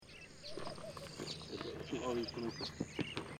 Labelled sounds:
White-throated Bee-eater (Merops albicollis)
- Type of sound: call
- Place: Marabah, Ragal Almaa, Aseer Province, Saudi Arabia
- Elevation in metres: 340
- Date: 2022-08-19 07:00